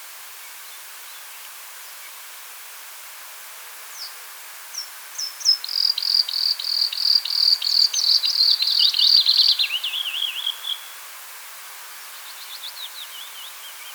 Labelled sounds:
Bluethroat (Luscinia svecica)
- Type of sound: song
- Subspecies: svecica
- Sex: male
- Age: adult
- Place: Straumsbukta SNI, Norway
- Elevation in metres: 10
- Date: 2022-05-31 10:00
- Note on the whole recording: Zoom F6 32-bit float Telinga MK2, same individual as XC748608